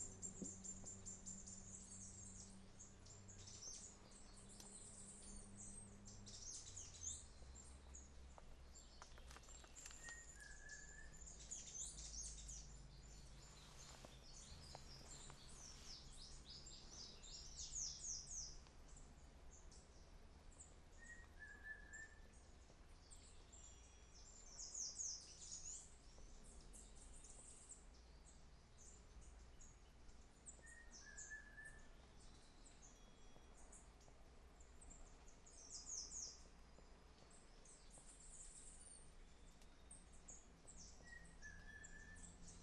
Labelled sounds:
Bay Antpitta (Grallaria capitalis)
- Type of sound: song
- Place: Huánuco: Paty Trail, Peru
- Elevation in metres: 2300
- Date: 2016-08-06 07:30